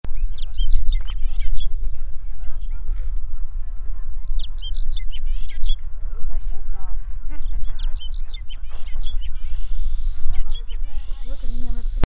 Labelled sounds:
Correndera Pipit (Anthus correndera)
- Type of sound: song
- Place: Seno Otway Penguin Colony, Chile
- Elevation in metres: 0
- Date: 2009-12-29 20:00
- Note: Incomplete flight song